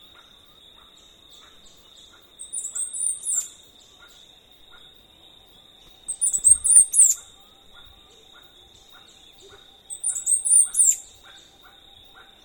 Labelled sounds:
Chestnut-capped Brushfinch (Arremon brunneinucha)
- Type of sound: song